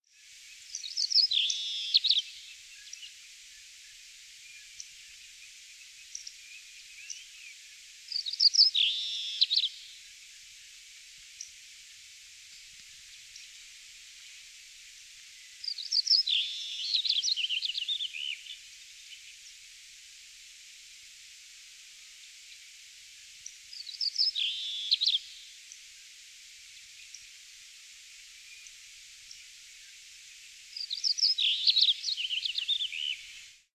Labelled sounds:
Paramo Pipit (Anthus bogotensis)
- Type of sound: song
- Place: Junin Lake, Junín, Peru
- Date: 2008-08-01 06:45
- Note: ID certainty 70%. Based on song, this seems to be Paramo Pipit, although habitat would rather point towards Short-billed Pipit. (Archiv. tape 535 side A track 25 seq. A)